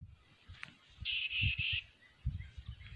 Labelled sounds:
Acacia Tit (Melaniparus thruppi)
- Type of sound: call
- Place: Road past Amboseli sopa lodge, Amboseli Np, Kenya
- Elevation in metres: 1300
- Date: 2020-11-06 9:22